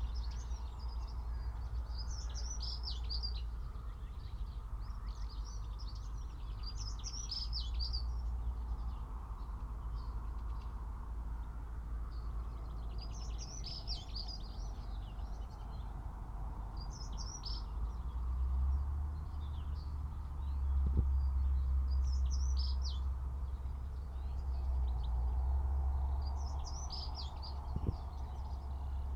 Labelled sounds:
Dunnock (Prunella modularis)